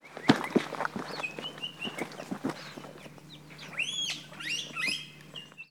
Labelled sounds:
Greater Vasa Parrot (Coracopsis vasa)
- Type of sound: call
- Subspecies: comorensis
- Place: above Mvouni, Grand Comoro, Comoros
- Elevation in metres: 1300
- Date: 2012-11-08 07:00